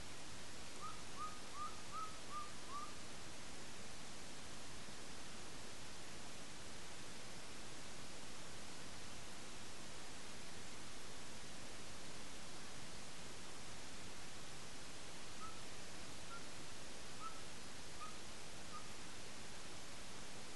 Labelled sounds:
Golden Eagle (Aquila chrysaetos)
- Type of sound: two series of calls, the first call thought to be a contact call, followed by o
- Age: adult
- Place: Umeå, Umeå Municipality, Västerbottens län, Sweden
- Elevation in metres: 10
- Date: 2023-04-06 05:30
- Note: Two series of unmodified calls from an adult of unknown sex, the first call thought to be a contact call (see XC842230, see also XC842200; updated), followed by one of unknown function (see XC842183; updated). Note the opposite order of calls here v. in XC842183 (updated). Recording made during the eagles’ assumed incubation period. Territory code: Ume02AC; coordinates given are not for that site but for the center of Umeå municipality. The recording was made within <100 m from the nest; recorder being deployed in October 2022 with delayed start date until 15 February 2023. Habitat: small hill with coniferous forest of pine (Pinus sylvestris) and spruce (Picea abies), altidude: approx. 290 m asl